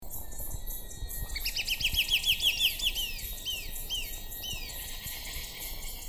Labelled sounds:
Green-backed Becard (Pachyramphus viridis)
- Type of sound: flight call, song
- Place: Monte Alegre, Telêmaco Borba, Paraná, Brazil
- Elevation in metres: 850
- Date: 2012-03-30 11:00
- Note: FNJV 29457 - Casa da Floresta